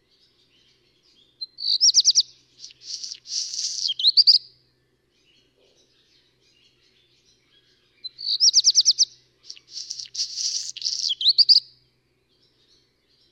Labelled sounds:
Black Redstart (Phoenicurus ochruros)
- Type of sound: song